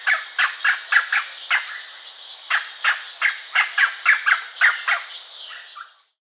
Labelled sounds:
Russet-backed Oropendola (Psarocolius angustifrons)
- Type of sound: call
- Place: Sani Lodge, Sucumbíos, Ecuador
- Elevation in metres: 240
- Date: 2019-05-11 08:30